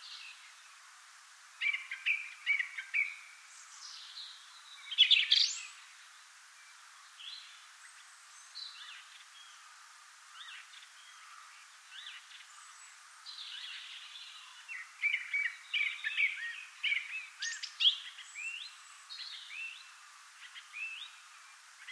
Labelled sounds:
Song Thrush (Turdus philomelos)
- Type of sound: song